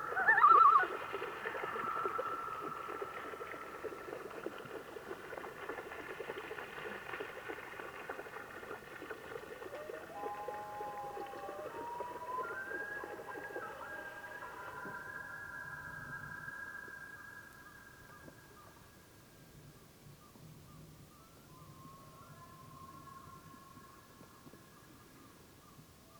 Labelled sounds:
Common Loon (Gavia immer)